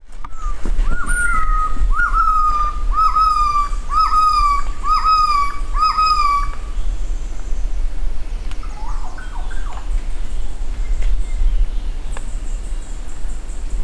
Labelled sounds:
Golden-headed Quetzal (Pharomachrus auriceps)
- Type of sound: song
- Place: Napo: 'Cabañas San Isidro', 1-2 km SW Cosanga, Ecuador
- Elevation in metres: 2100
- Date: 2024-03-09 09:10